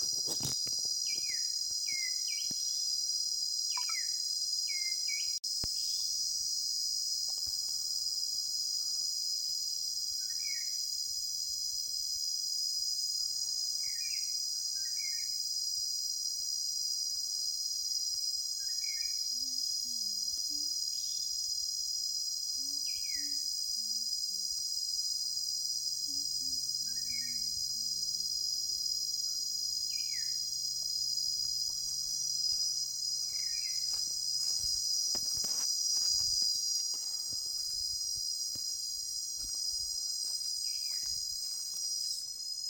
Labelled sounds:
African Emerald Cuckoo (Chrysococcyx cupreus)
- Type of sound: call